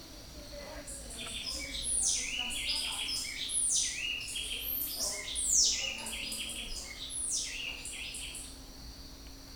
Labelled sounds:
Grey-headed Tanager (Eucometis penicillata)
- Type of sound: song
- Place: Condomínio Mansões do Araguaia - Nova Crixás, Goiás, Brazil
- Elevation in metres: 240
- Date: 2023-10-15 6:42